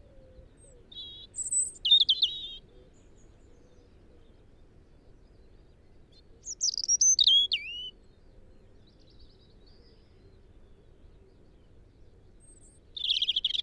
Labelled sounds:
European Robin (Erithacus rubecula)
- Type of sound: song